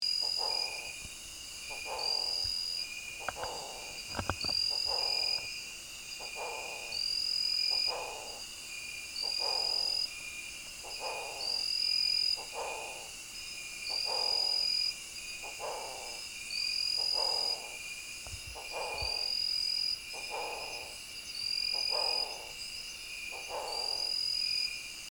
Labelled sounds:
Philippine Frogmouth (Batrachostomus septimus)
- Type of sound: call
- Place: Mindanao; Zamboanga, Cabo Negro, Philippines
- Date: 2009-12-09
- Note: Previously published on AVoCet as AV8130. Certainty: 100%. ID determined by: not specifically indicated; recordist normally sees birds recorded and indicates if any question. GPS: estimate. could be song